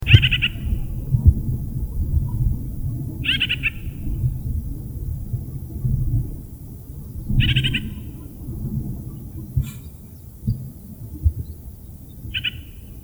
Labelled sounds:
White-winged Grosbeak (Mycerobas carnipes)
- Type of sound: subsong
- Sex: male
- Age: adult
- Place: Parvar, Mahdishahr, Mazandaran Province, Iran
- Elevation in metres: 2250
- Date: 2021-03-22 10:00